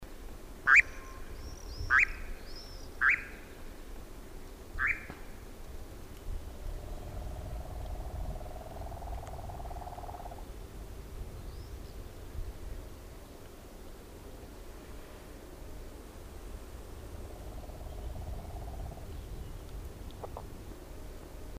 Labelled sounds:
European Nightjar (Caprimulgus europaeus)
- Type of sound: call, flight call
- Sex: male
- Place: Knyszyn Forest (near Łukiany), Podlaskie Voivodeship, Poland
- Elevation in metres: 140
- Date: 2014-07-02 21:00